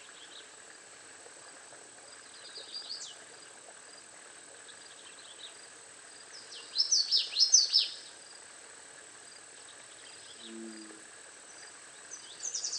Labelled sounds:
Common Yellowthroat (Geothlypis trichas)
- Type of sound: song